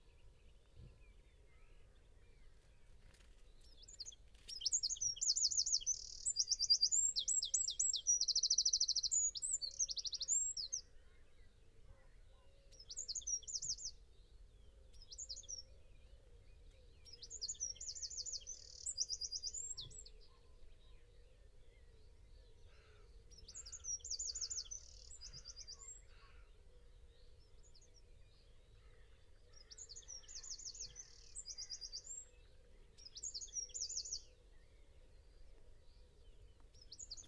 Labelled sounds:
Eurasian Wren (Troglodytes troglodytes)
- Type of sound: song